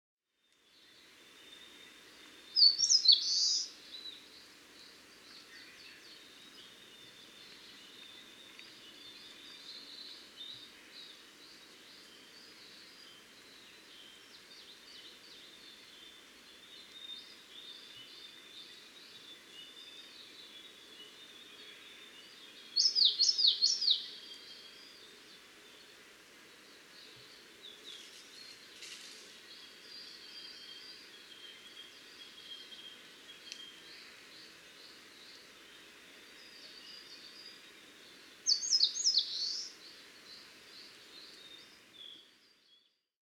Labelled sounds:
Eastern Crowned Warbler (Phylloscopus coronatus)
- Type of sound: song
- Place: Karuizawa forest, Nagano Prefecture, Japan
- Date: 2015-05-17 18:00